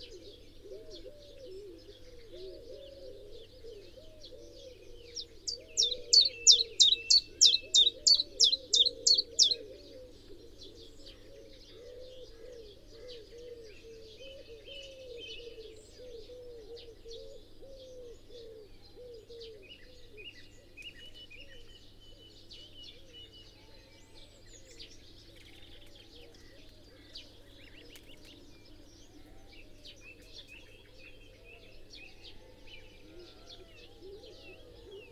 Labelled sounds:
Common Chiffchaff (Phylloscopus collybita)
- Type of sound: song